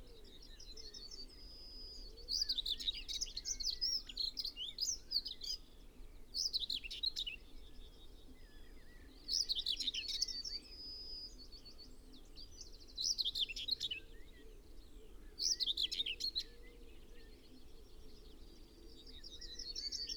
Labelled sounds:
Common Whitethroat (Curruca communis)
- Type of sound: song